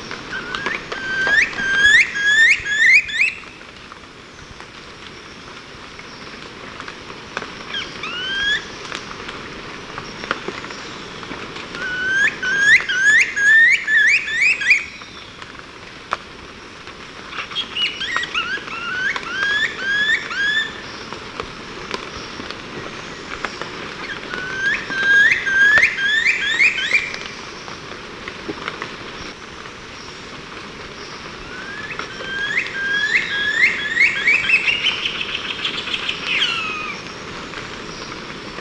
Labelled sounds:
Northern Barred Woodcreeper (Dendrocolaptes sanctithomae)
- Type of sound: song